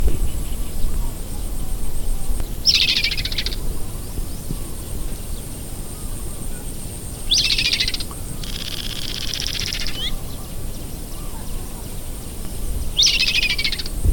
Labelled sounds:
Striated Swallow (Cecropis striolata)
- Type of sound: call
- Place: Dan Nok Tad Tae (near Tambon Nong Hang), Amphoe Kuchinarai, Chang Wat Kalasin, Thailand
- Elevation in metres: 240
- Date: 2022-08-25 11:00
- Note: 6 Birds sat on wire, clear ID